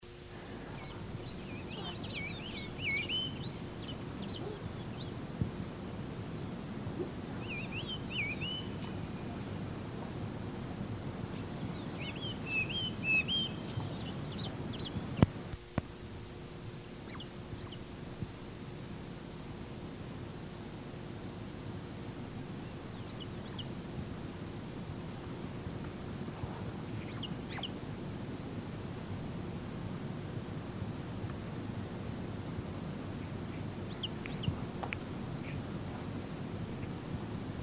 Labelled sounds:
Chiguanco Thrush (Turdus chiguanco)
- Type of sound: call, song
- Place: Lima: Above Hortigal, Peru
- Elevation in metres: 3800
- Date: 1987-03-07
- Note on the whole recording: Ref. tape 2A 242-253,3 07-314, -321